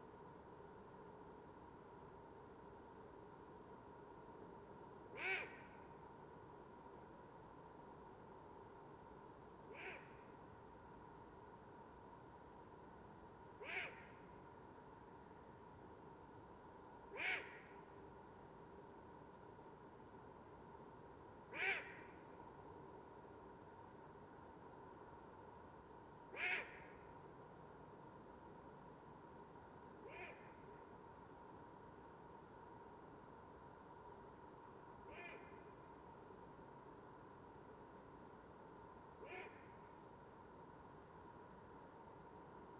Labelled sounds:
Grey Heron (Ardea cinerea)
- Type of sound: nocturnal flight call